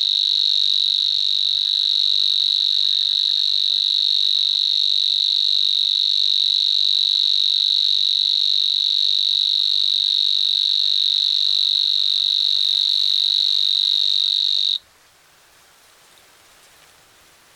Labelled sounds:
Savi's Warbler (Locustella luscinioides)
- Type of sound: song